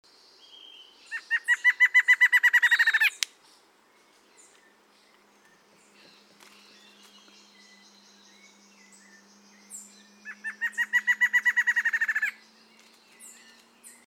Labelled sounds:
Chestnut-backed Antshrike (Thamnophilus palliatus)
- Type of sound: song
- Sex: male
- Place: 6km north of Perequê, RJ, Brazil
- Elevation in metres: 10
- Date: 2001-10-25 10:17
- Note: Scrub and overgrown banana plantations with emergents, near primary forest